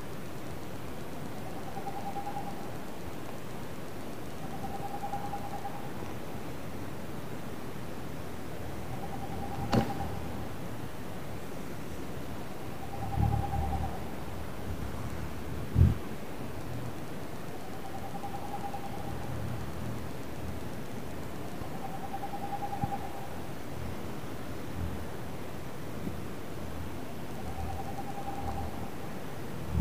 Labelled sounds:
Boreal Owl (Aegolius funereus)
- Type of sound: song